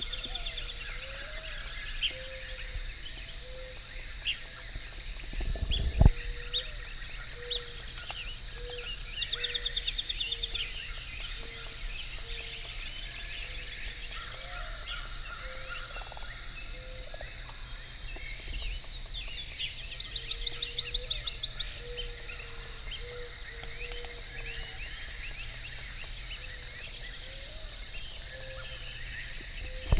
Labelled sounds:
Red-cockaded Woodpecker (Leuconotopicus borealis)
- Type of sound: call
- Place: Slim Road, Bullock County, Alabama, United States
- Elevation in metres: 120
- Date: 2017-05-15 06:00